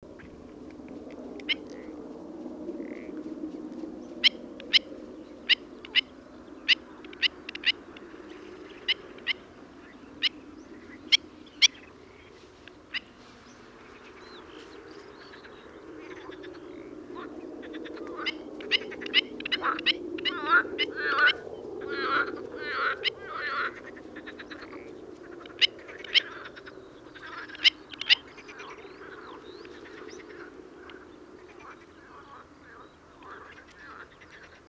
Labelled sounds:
Black-winged Stilt (Himantopus himantopus)
- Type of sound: alarm call, flight call
- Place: Gillonnay, Isère, Auvergne Rhône-Alpes, France
- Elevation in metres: 360
- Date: 2016-04-14 11:30